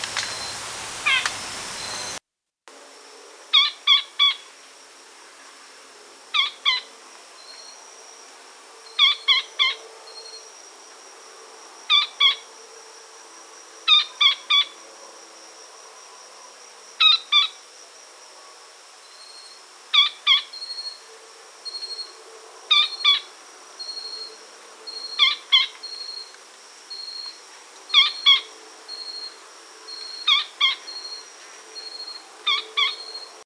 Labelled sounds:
Pale-bellied Tyrant-Manakin (Neopelma pallescens)
- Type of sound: call